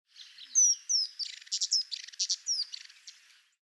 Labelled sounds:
Red-tailed Comet (Sappho sparganurus)
- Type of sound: call
- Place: Potreros de Yala, Jujuy, Argentina
- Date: 2013-10-19 09:00